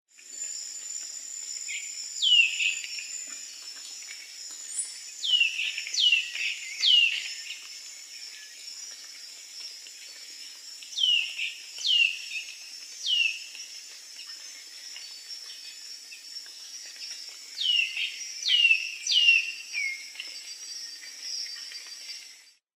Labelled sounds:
White-winged Shrike-Tanager (Lanio versicolor)
- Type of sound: call
- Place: ARCC, Madre de Dios, Peru
- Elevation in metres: 240
- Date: 2013-03-04 16:28